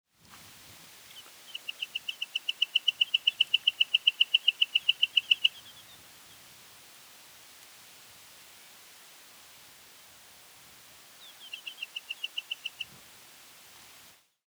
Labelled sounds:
Cricket Warbler (Spiloptila clamans)
- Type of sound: song
- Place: Oued Jenna, Western Sahara, Morocco
- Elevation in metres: 279
- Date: 2014-03-05 10:00